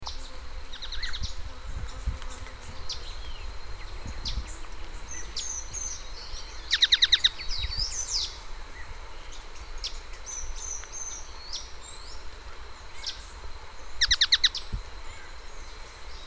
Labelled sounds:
Planalto Tapaculo (Scytalopus pachecoi)
- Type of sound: song
- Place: Forestal Belga (Cruce Caballero), San Pedro, Misiones, Argentina
- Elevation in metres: 420
- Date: 2019-10-16 10:00